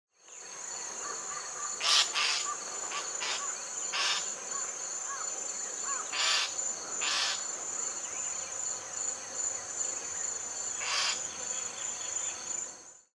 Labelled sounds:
Common Starling (Sturnus vulgaris)
- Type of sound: call
- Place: Flamingo Campground, Everglades National Park, Florida, United States
- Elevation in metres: 0
- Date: 2014-07-04 07:40